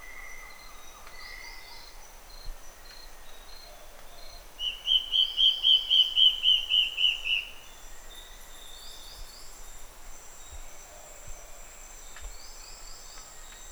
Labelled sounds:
Black-faced Antbird (Myrmoborus myotherinus)
- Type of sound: song